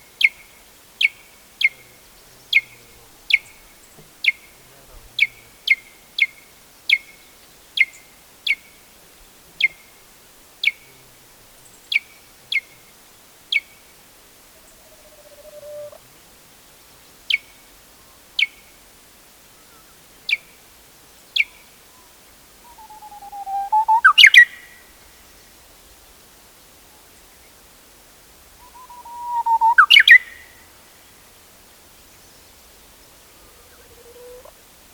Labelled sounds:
Manchurian Bush Warbler (Horornis canturians)
- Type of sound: alarm call
- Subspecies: borealis
- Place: Khasanskiy rayon, Primorskiy kray, Russian Federation
- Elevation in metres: 130
- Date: 2015-05-09 19:00